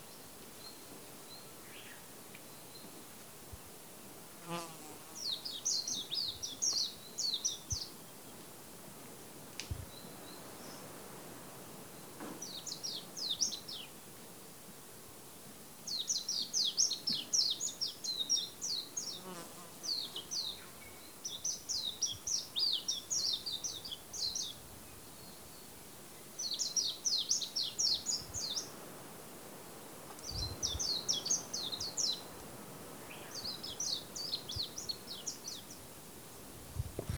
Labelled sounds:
Warbling White-eye (Zosterops japonicus)